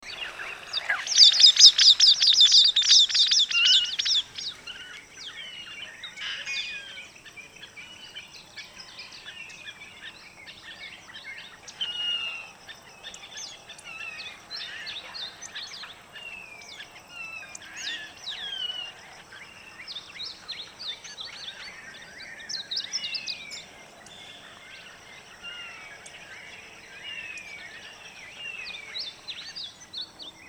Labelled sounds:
Banded Quail (Philortyx fasciatus)
- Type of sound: call
- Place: Paso del Zarco Road, Colima, Mexico
- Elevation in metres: 480
- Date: 2015-05-31 07:40